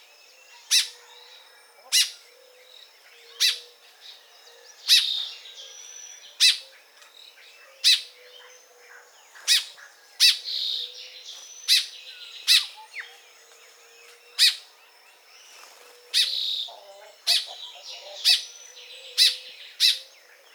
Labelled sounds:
Crimson-backed Tanager (Ramphocelus dimidiatus)
- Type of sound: call
- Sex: male
- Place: Mana Dulce, Cundinamarca, Colombia
- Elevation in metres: 380
- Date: 2020-03-22 07:00